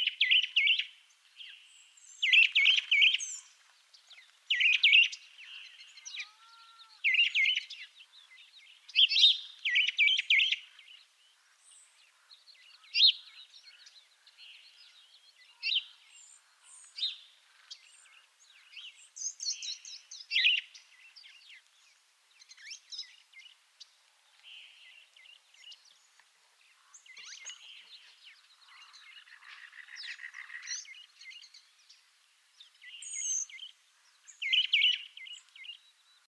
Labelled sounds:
Crissal Thrasher (Toxostoma crissale)
- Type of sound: call